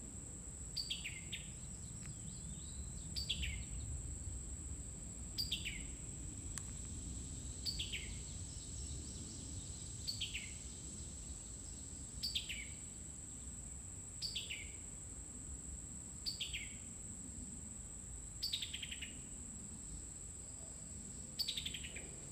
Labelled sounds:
Summer Tanager (Piranga rubra)
- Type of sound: call
- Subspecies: rubra
- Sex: female
- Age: adult
- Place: BARC--airport (sanctioned groups only), United States
- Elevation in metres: 40
- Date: 2023-08-05 13:03
- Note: pitick calls for most of the recording chatter calls starting at :17